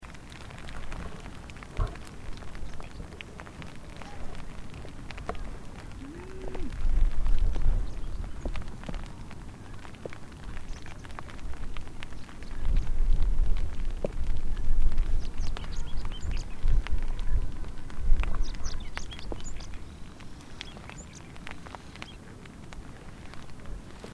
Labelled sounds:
Hellmayr's Pipit (Anthus hellmayri)
- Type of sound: song
- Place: Abra Pampa, Cochinoca, Jujuy Province, Argentina
- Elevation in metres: 3500
- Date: 2013-01-20 12:00